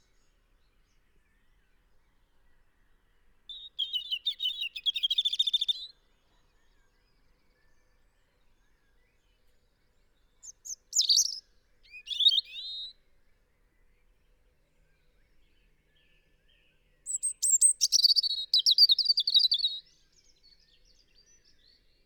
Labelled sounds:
European Robin (Erithacus rubecula)
- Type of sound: song